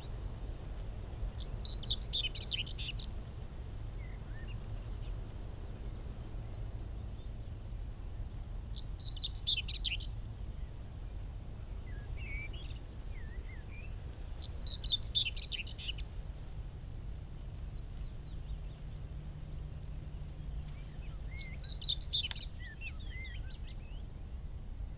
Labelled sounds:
Common Whitethroat (Curruca communis)